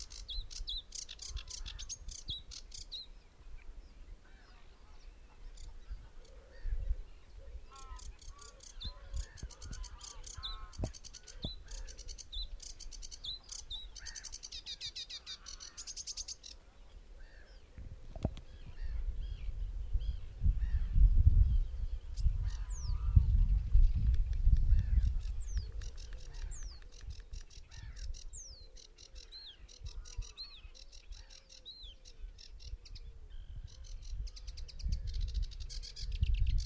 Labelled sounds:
Sedge Warbler (Acrocephalus schoenobaenus)
- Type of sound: song